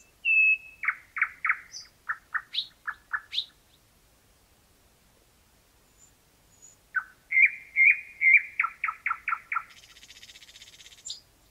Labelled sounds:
Thrush Nightingale (Luscinia luscinia)
- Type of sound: song